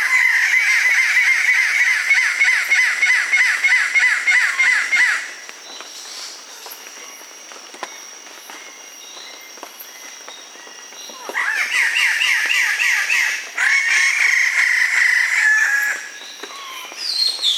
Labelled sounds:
Standardwing (Semioptera wallacii)
- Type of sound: song